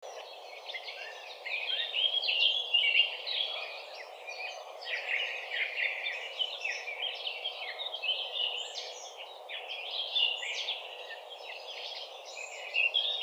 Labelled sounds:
Song Thrush (Turdus philomelos)
- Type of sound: song
- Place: Augsburg, Augsburger Stadtwald, Haunstetter Geräumt -dohei, Germany
- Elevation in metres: 500
- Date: 2016-06-27 05:00